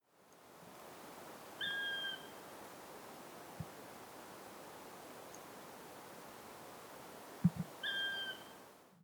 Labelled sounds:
Black Woodpecker (Dryocopus martius)
- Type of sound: call
- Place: Rabou, Hautes-Alpes, Provence-Alpes-Côte d'Azur, France
- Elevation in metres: 1500
- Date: 2015-11-15 15:00